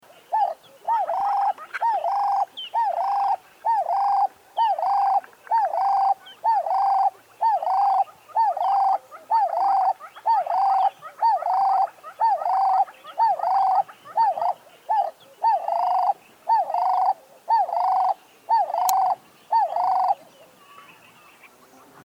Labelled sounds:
Ring-necked Dove (Streptopelia capicola)
- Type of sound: song
- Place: Melka Ghuba, Oromia, Ethiopia
- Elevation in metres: 750
- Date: 2015-12-20